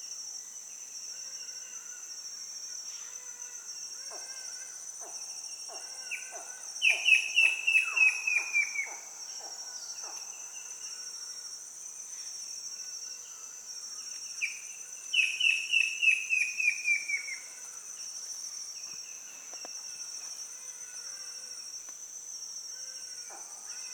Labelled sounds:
Blue-breasted Kingfisher (Halcyon malimbica)
- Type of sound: call